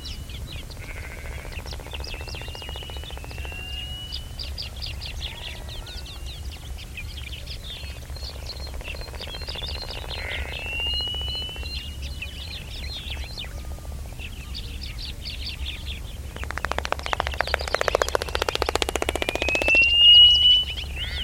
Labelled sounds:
Eastern Clapper Lark (Mirafra fasciolata)
- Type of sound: flight call